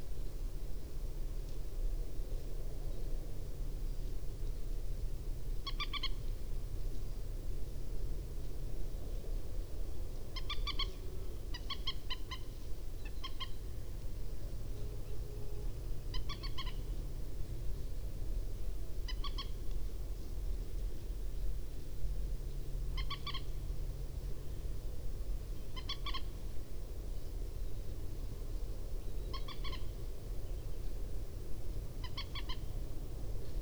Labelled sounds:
Common Moorhen (Gallinula chloropus)
- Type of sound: call